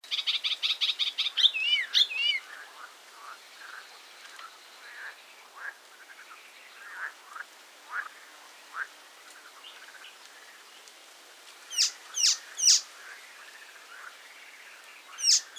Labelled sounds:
Icterine Warbler (Hippolais icterina)
- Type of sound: song
- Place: Fallow land along "Niederneuendorfer Kanal", Germany
- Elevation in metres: 30
- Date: 2019-05-20 10:54